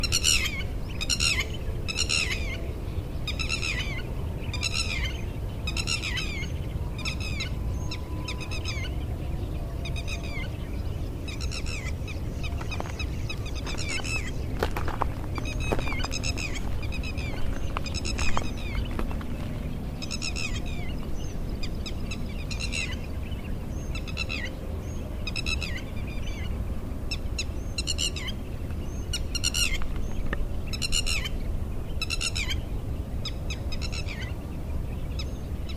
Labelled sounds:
Red-wattled Lapwing (Vanellus indicus)
- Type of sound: alarm call
- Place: Al Wathba Wetland Reserve, United Arab Emirates
- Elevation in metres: 20
- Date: 2014-06-10 19:30
- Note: Two agitated adults calling from flight at dusk; presumably nest or chicks nearby (but latter not seen)